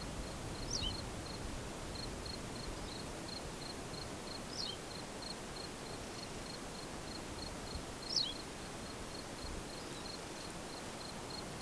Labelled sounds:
Berthelot's Pipit (Anthus berthelotii)
- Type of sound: song